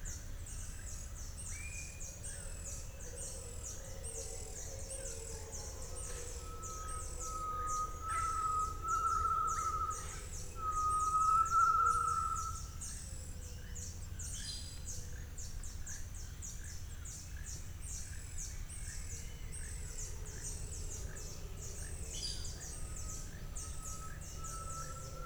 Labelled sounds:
Great Tinamou (Tinamus major)
- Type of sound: song